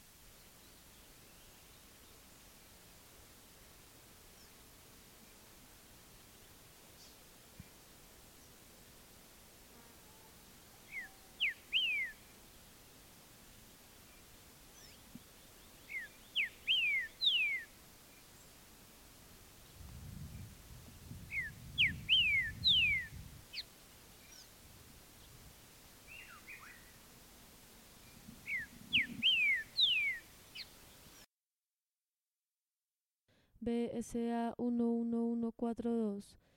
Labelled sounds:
Streaked Saltator (Saltator striatipectus)
- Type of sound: song